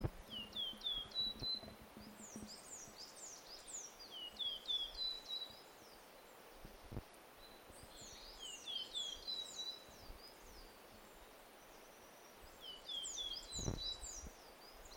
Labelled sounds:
Caspian Tit (Poecile hyrcanus)
- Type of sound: song
- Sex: male
- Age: adult
- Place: Lerik, Lerik, Ardabil Province, Azerbaijan
- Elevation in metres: 1100
- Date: 2020-02-27 10:00
- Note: Male of a pair of Caspian Tit singing in the canopy of woodland in the Talysh Mountains in Azerbaijan